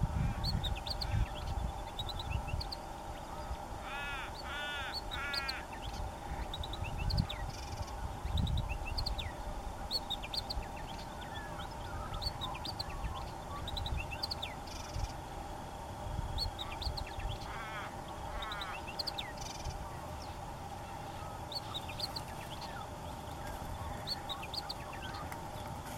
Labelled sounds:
Striated Fieldwren (Calamanthus fuliginosus)
- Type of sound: song